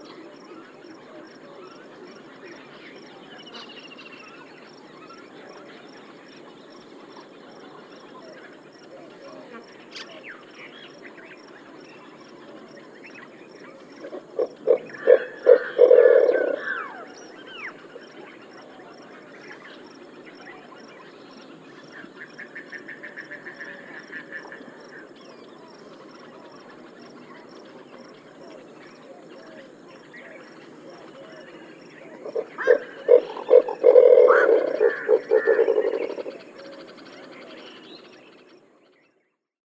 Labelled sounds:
Dusky Eagle-Owl (Bubo coromandus)
- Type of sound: song